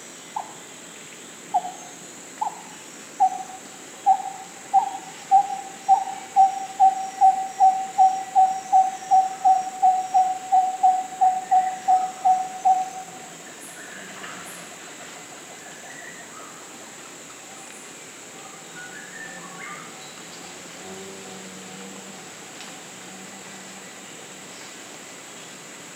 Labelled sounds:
Red-throated Barbet (Psilopogon mystacophanos)
- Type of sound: call